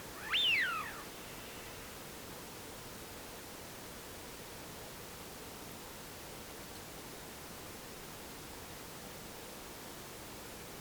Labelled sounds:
Eurasian Wigeon (Mareca penelope)